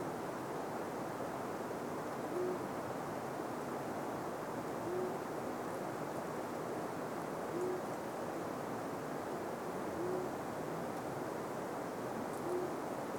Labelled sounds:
Long-eared Owl (Asio otus)
- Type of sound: song